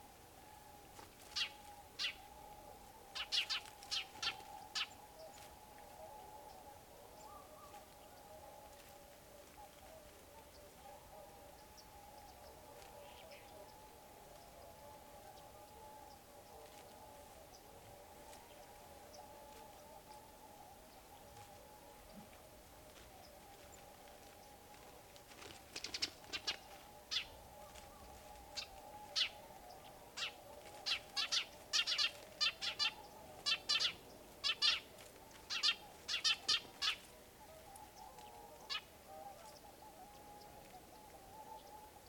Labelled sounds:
Eurasian Tree Sparrow (Passer montanus)
- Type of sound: call
- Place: Gmina Milicz (near Wrocławice), Milicz County, Lower Silesian Voivodeship, Poland
- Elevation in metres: 110
- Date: 2022-01-24 16:50
- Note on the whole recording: Reed bed at fish pond. Ca 10 birds. Recorder Zoom H5 + Sennheiser MKE 600. No edit